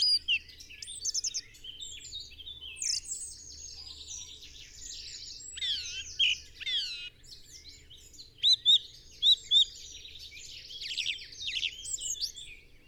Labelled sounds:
Song Thrush (Turdus philomelos)
- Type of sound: song